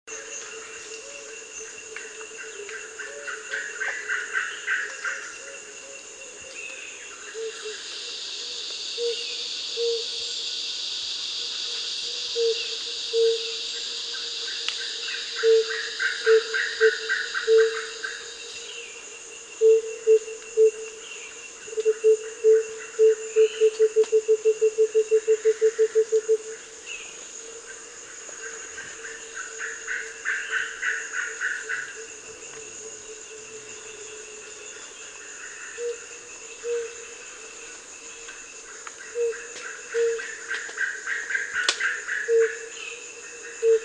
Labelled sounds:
Blue-headed Wood Dove (Turtur brehmeri)
- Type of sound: song
- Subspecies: infelix
- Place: feeder road to Sushen Forest, Ghana
- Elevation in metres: 135
- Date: 2016-01-15 11:07